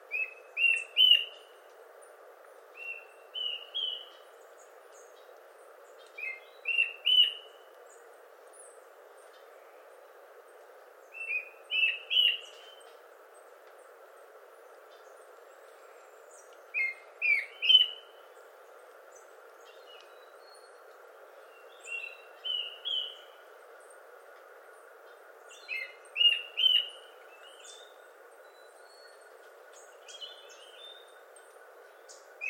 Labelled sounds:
Cundinamarca Antpitta (Grallaria kaestneri)
- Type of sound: song
- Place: Cundinamarca, Guayabetal, Camino San Juanito Monterredondo, Colombia
- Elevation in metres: 2250
- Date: 2017-01-20 07:00